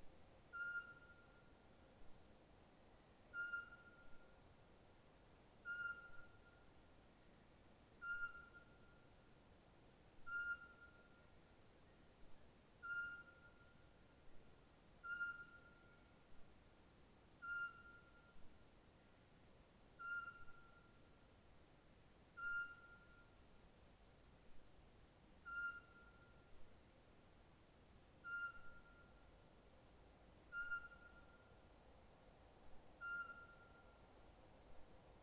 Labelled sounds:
Eurasian Pygmy Owl (Glaucidium passerinum)
- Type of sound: song